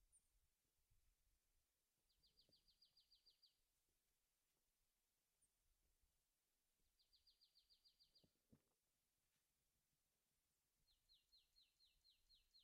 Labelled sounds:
Marsh Tit (Poecile palustris)
- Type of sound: song